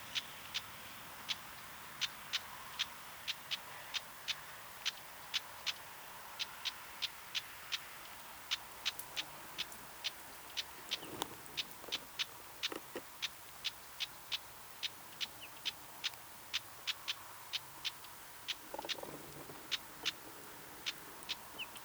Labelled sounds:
Booted Warbler (Iduna caligata)